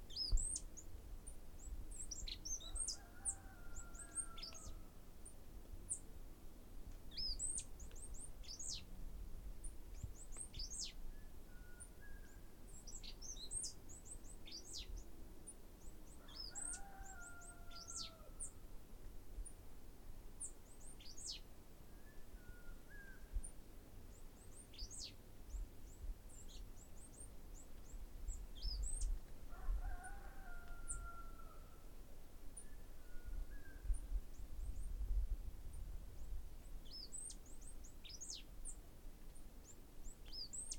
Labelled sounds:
Grey-browed Brushfinch (Arremon assimilis)